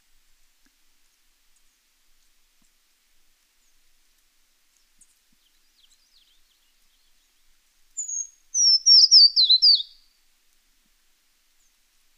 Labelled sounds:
Brown Creeper (Certhia americana)
- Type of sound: song